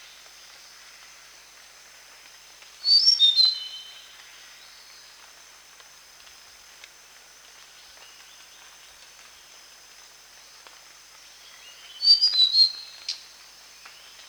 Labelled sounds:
Bornean Blue Flycatcher (Cyornis superbus)
- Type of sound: song